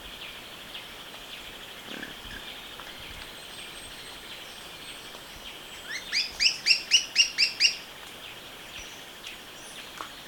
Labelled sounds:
Black-throated Tody-Tyrant (Hemitriccus granadensis)
- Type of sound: song